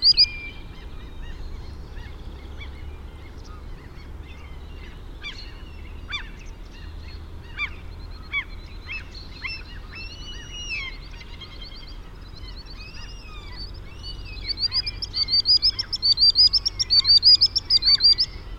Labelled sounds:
Common Sandpiper (Actitis hypoleucos)